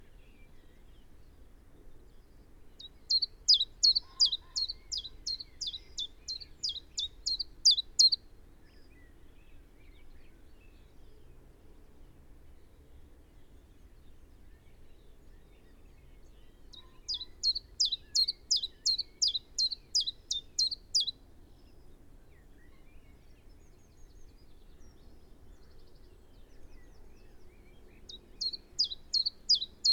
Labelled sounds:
Common Chiffchaff (Phylloscopus collybita)
- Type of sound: song
- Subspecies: collybita
- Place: Ryedale District, (near West Lutton), North Yorkshire, England, United Kingdom
- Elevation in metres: 100
- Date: 2019-04-16 06:31